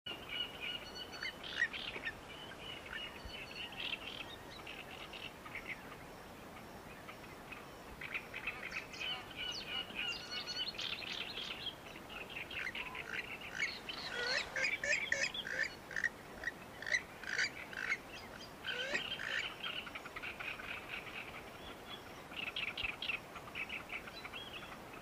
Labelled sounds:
Western Swamphen (Porphyrio porphyrio)
- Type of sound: call
- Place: dehesa de abajo, puebla del río, sevilla, andalucía, Spain
- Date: 2015-05-06
- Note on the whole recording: Esta reserva concertada consta de una gran laguna rodeada de vegetación riparia y con una isleta en el centro, una zona abierta y zonas arboladas cubiertas de pinos y acebuches. En el lugar se encuentra la mayor colonia de Ciconia Ciconia sobre acebuche que existe en Europa